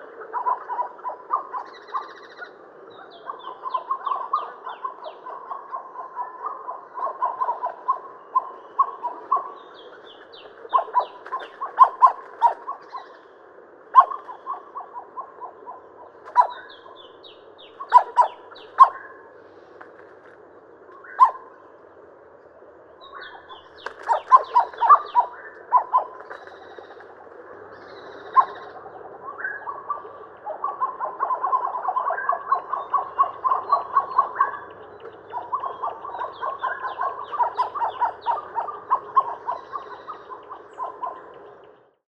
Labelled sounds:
Western Plantain-eater (Crinifer piscator)
- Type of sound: call